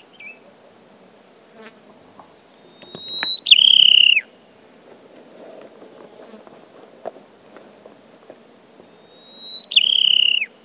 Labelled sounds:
African Rock Pipit (Anthus crenatus)
- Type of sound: song